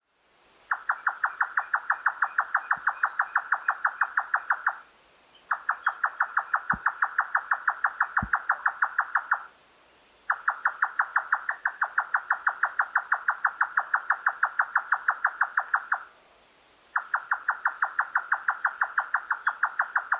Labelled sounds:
Grey Nightjar (Caprimulgus jotaka)
- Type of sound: song
- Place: Muraviovka Park, Russian Federation
- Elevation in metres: 120
- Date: 2016-06-12 21:30